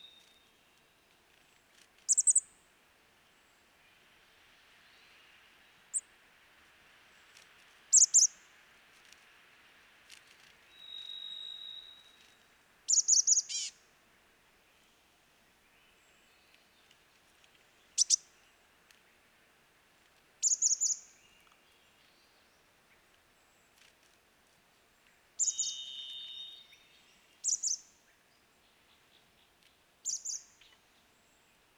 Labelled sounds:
Chestnut-backed Chickadee (Poecile rufescens)
- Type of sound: call